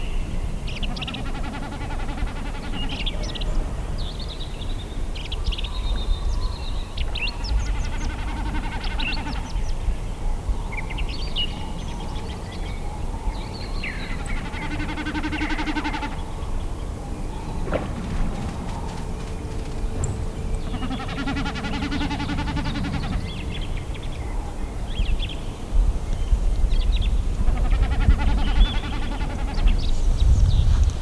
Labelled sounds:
Common Snipe (Gallinago gallinago)
- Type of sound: drumming
- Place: Värnamo Municipality, Jonkoping County, Sweden
- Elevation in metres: 170
- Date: 2023-04-21 21:00